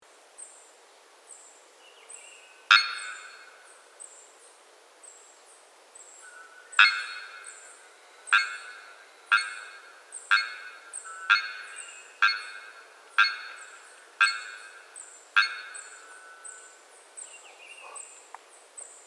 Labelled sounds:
Bearded Bellbird (Procnias averano)
- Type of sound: song
- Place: La Escalera, Sierra de Lema, Bolívar, Venezuela
- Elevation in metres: 1330
- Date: 2008-07-09 10:00